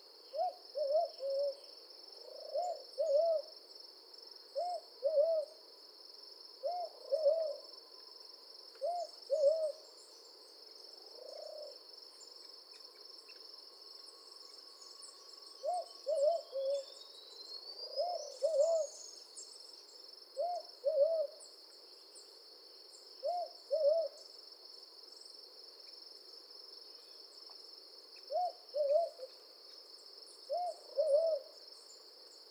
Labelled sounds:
Plumbeous Pigeon (Patagioenas plumbea)